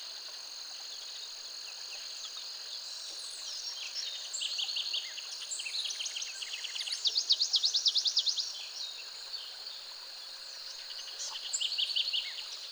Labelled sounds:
Hooded Yellowthroat (Geothlypis nelsoni)
- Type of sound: song